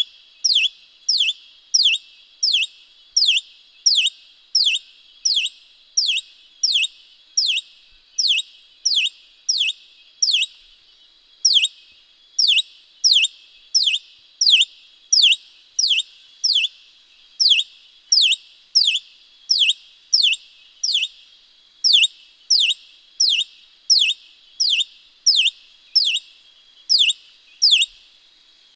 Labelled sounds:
Orange-throated Tanager (Wetmorethraupis sterrhopteron)
- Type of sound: dawn song